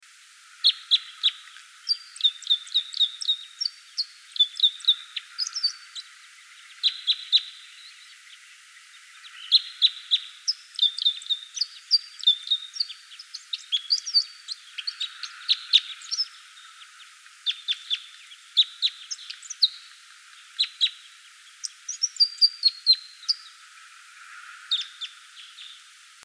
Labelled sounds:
Red Crossbill (Loxia curvirostra)
- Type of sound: song
- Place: Montezuma County, Colorado, United States
- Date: 2007-07-13 06:45
- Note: 'type 2' individual